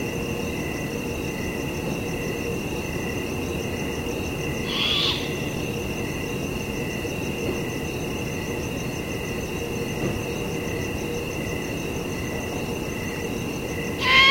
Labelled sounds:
Great Horned Owl (Bubo virginianus)
- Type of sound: begging call